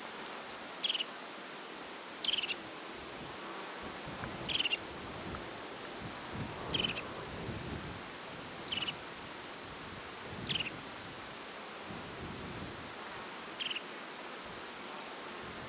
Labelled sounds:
European Crested Tit (Lophophanes cristatus)
- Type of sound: call
- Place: La Jacetania (near Borau), Huesca, Aragón, Spain
- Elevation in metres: 1900
- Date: 2020-07-18 16:30